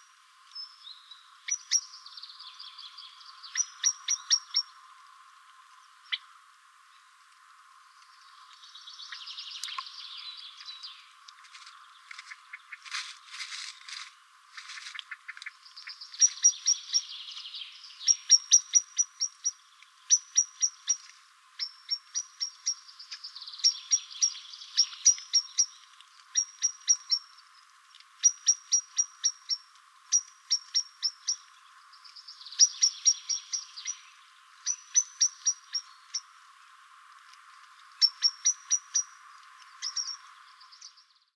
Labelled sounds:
Common Blackbird (Turdus merula)
- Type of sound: alarm call